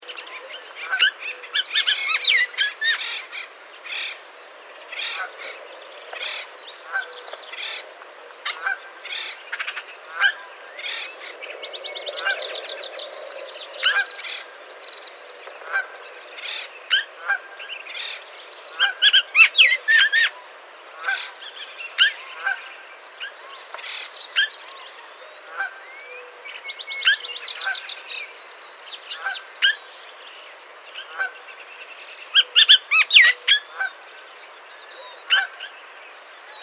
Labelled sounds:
Bullock's Oriole (Icterus bullockii)
- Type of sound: call, song
- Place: SpencevilleWA, Yuba County, California, United States
- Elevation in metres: 120
- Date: 2023-04-14 08:32